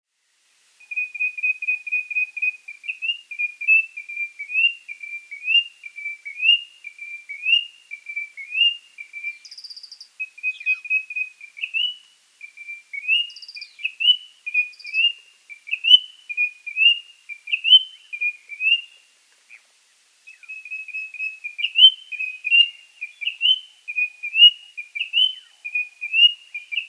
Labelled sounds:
White-browed Robin-Chat (Cossypha heuglini)
- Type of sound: song
- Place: Kasanka National Park, Zambia
- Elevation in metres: 1200
- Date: 2020-06-19